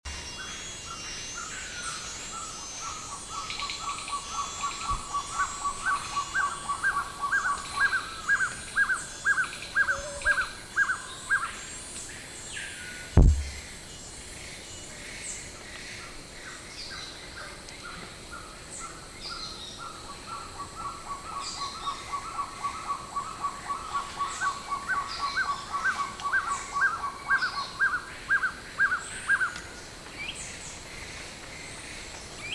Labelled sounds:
Guianan Trogon (Trogon violaceus)
- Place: PNN Chiribiquete, cunaré- Amú, Colombia
- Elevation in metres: 350
- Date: 2001-01-02